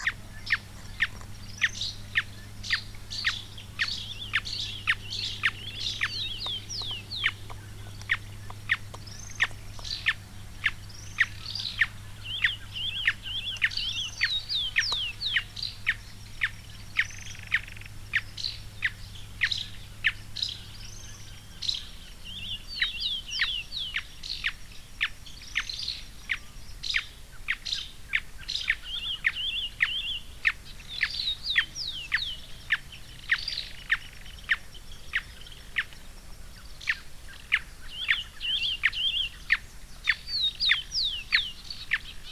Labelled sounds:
Black-bellied Antwren (Formicivora melanogaster)
- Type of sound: song
- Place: Boa Nova dry area, Bahia, Brazil
- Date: 2004-02-04 06:15
- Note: ID certainty 90%. (Archiv. tape 306 side B track 22 seq. A)